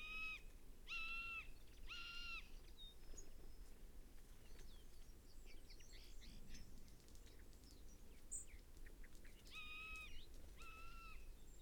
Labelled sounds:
Common Buzzard (Buteo buteo)
- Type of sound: call